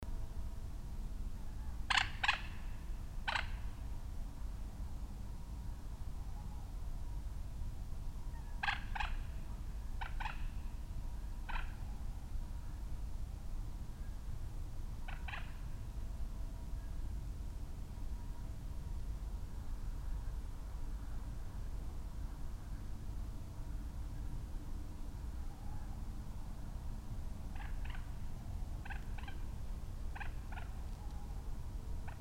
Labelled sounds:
Common Moorhen (Gallinula chloropus)
- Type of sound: call, flight call
- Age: adult
- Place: Ryedale District, (near Helperthorpe), North Yorkshire, England, United Kingdom
- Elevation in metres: 70
- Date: 2020-03-16 20:30
- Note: Moorhen call ... not a clue ..? ... Brady mics XLR in a SASS to Zoom H5 ... not filtered ... background noise ... taken from extended recording ... thanks to Robert Ekman